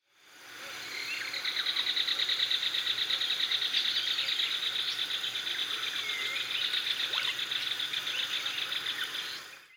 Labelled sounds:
Forest Kingfisher (Todiramphus macleayii)
- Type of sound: call
- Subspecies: macleayii
- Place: Kakadu National Park (near Kakadu), Northern Territory, Australia
- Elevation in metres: 20
- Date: 2012-11-14 08:00